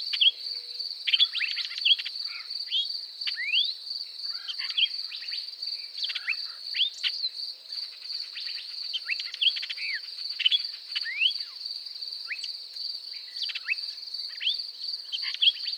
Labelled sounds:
Hooded Oriole (Icterus cucullatus)
- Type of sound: dawn song